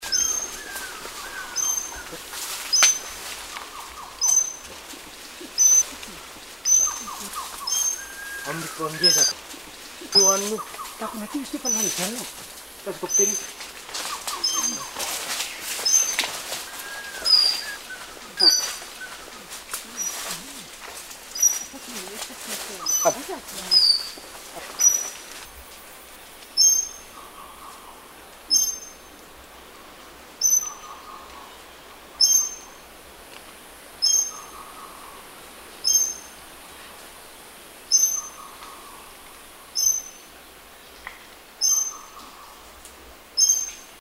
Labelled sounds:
Madagascar Sparrowhawk (Accipiter madagascariensis)
- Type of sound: call
- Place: Andasibe, Perinet, Toamasina, Madagascar
- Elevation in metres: 950
- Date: 2013-11-17 09:00